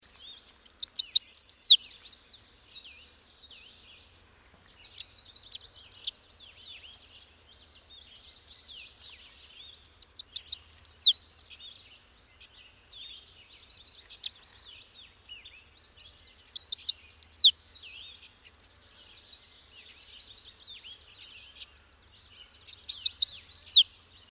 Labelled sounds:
Chestnut-sided Warbler (Setophaga pensylvanica)
- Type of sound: call, song
- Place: Pondicherry Wildlife Refuge, Coos Co., New Hampshire, United States
- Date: 2010-05-25 06:45